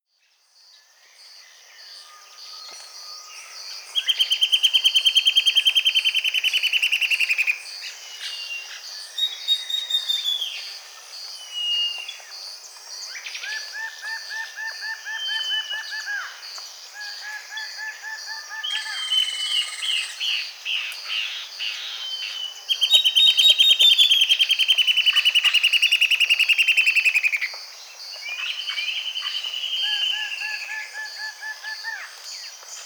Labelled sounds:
White-browed Antbird (Myrmoborus leucophrys)
- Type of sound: song
- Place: Madre de Dios, CICRA-Los Amigos Research Station, Peru
- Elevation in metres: 280
- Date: 2010-08-23